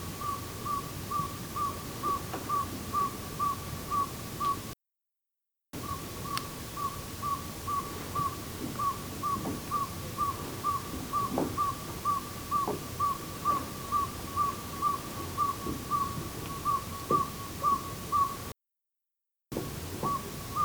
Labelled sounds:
Northern Saw-whet Owl (Aegolius acadicus)
- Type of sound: call
- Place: Big Bar Lake, British Columbia, Canada
- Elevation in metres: 1100
- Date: 2019-04-26 22:30
- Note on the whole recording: Recording normalized to -3 dB. Sections were from the same individual